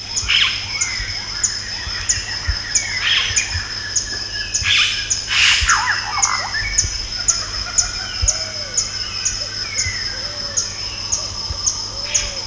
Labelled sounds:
Yellow-browed Tody-Flycatcher (Todirostrum chrysocrotaphum)
- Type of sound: call
- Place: Cocha Cashu Biological Station, Manu National Park, Peru
- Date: 2001-09-18
- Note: Response to playback. Bird approached on playback. series of calls. Habitat: Evergreen lowland forest, Flood plain forest. Ref: CC8B290